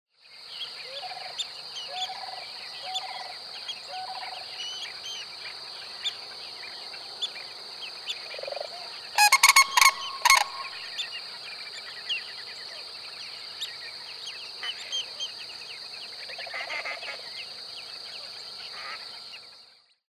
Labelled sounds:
Sandhill Crane (Antigone canadensis)
- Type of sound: call
- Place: Viera Wetlands, Florida, United States
- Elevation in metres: 10
- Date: 2014-04-26 07:06